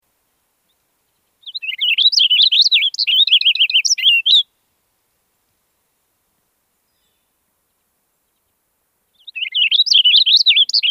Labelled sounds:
Purple Finch (Haemorhous purpureus)
- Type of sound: song
- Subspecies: purpureus
- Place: Chase Brook Bridge, North Maine Woods, Aroostook Co., Maine, United States
- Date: 2010-05-11 14:30